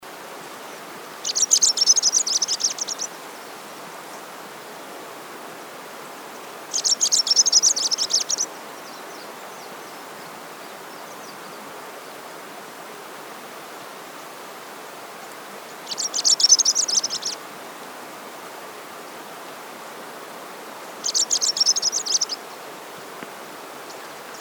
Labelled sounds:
Grey-bellied Flowerpiercer (Diglossa carbonaria)
- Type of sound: song
- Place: Cochabamba: Corani Aqueduct road 1, Bolivia
- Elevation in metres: 2720
- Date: 2023-01-20 07:34